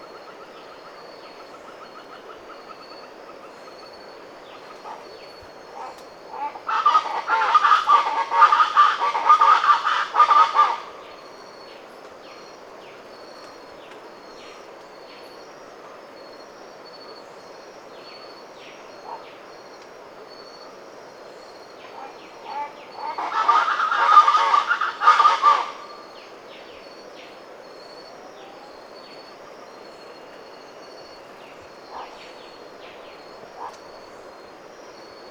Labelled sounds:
Speckled Chachalaca (Ortalis guttata)
- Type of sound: song